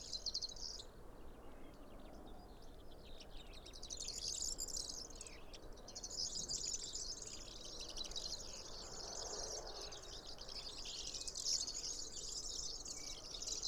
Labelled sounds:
Corn Bunting (Emberiza calandra)